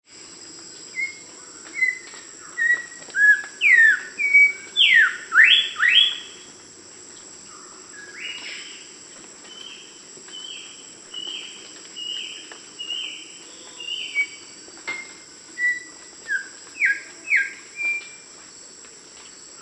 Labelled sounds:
Grey Whistler (Pachycephala simplex)
- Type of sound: song
- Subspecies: jobiensis
- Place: Nimbokrang, Papua, New Guinea, Indonesia
- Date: 2009-07-14